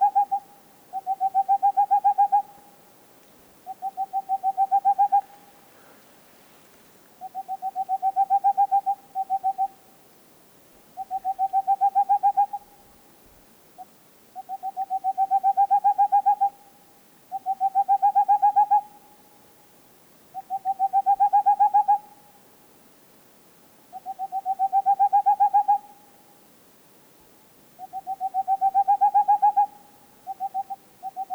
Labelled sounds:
Boreal Owl (Aegolius funereus)